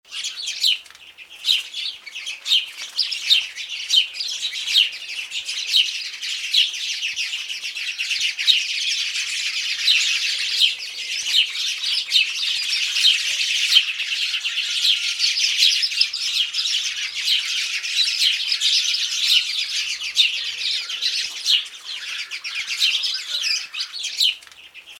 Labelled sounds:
Spanish Sparrow (Passer hispaniolensis)
- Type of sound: call
- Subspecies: hispaniolensis
- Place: Tejeda, Gran Canaria, Spain
- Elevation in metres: 1000
- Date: 2016-08-08
- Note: calls of a flock